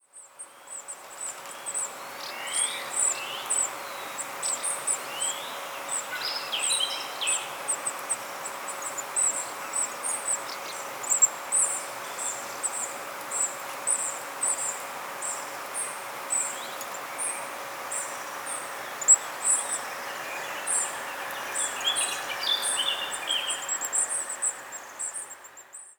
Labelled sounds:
Common Firecrest (Regulus ignicapilla)
- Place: Verona, Veneto, Italy
- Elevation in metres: 60
- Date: 2016-06-02 07:30